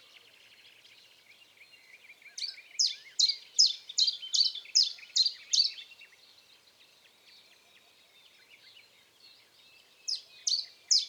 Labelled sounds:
Common Chiffchaff (Phylloscopus collybita)
- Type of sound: song